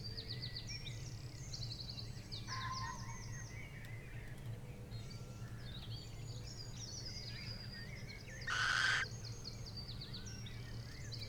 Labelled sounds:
Little Owl (Athene noctua)
- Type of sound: call